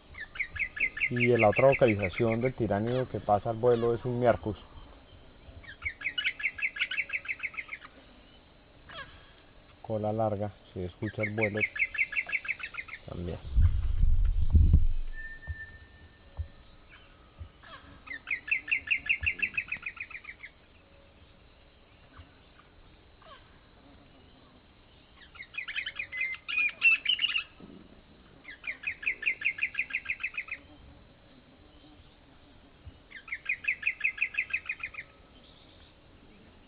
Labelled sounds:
Dusky Antbird (Cercomacroides tyrannina)